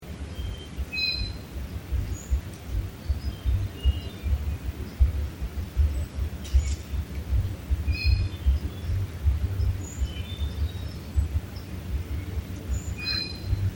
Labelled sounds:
Brown-backed Solitaire (Myadestes occidentalis)
- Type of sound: call
- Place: Zinacantán, Zinacantán, Chiapas, Mexico
- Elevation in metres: 2700
- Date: 2023-05-25